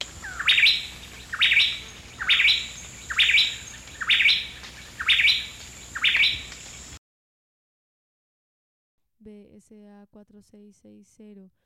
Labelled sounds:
Buff-breasted Wren (Cantorchilus leucotis)
- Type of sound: song
- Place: Córdoba, Bolívar, Colombia
- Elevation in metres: 120
- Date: 1996-08-16